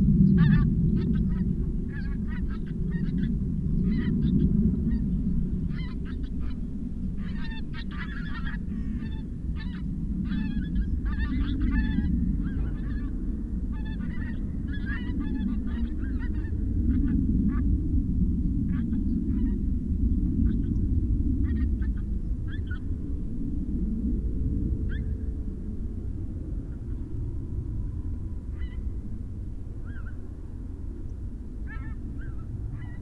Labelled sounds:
Pink-footed Goose (Anser brachyrhynchus)